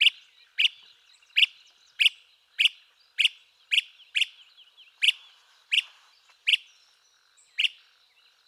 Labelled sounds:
Nutting's Flycatcher (Myiarchus nuttingi)
- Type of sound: call
- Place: San Agustín Etla, San Agustín Etla, Oaxaca, Mexico
- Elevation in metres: 1800
- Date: 2023-05-06 06:55